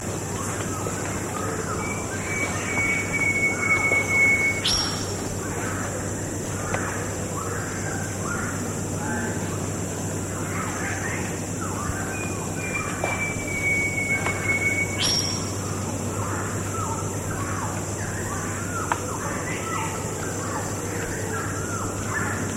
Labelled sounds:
Blue Jewel-babbler (Ptilorrhoa caerulescens)
- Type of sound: song
- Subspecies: nigricrissus
- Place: Kuala Kencana, Freeport, Papua, Indonesia
- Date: 2002-04-06 08:00